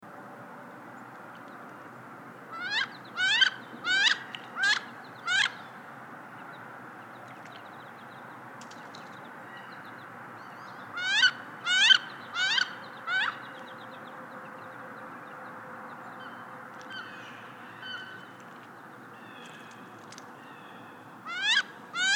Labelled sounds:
Wood Duck (Aix sponsa)
- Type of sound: call
- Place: Beaver Brook Great Meadow, Hollis, Hillsborough County, New Hampshire, United States
- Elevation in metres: 60
- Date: 2019-11-02 09:00